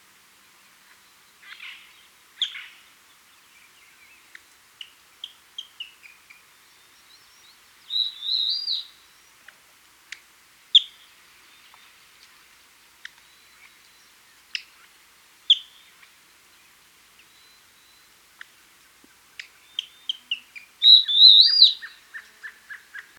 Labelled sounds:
Stripe-backed Antbird (Myrmorchilus strigilatus)
- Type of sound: song